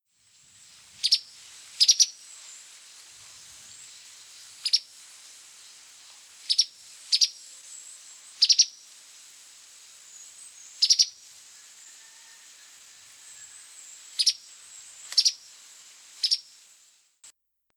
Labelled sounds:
Streaked Spiderhunter (Arachnothera magna)
- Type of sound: call
- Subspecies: pagodarum
- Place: Fraser's Hill, Pahang, Malaysia
- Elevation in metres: 1220
- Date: 1988-03-16 16:00